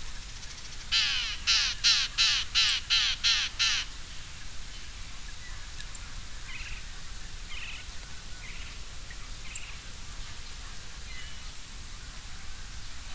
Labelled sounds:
Purplish-backed Jay (Cyanocorax beecheii)
- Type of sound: call